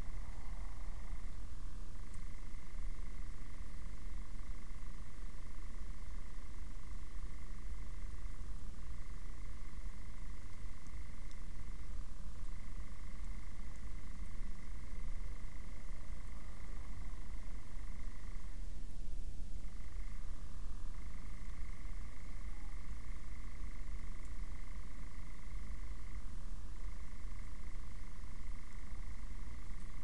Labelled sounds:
European Nightjar (Caprimulgus europaeus)
- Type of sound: song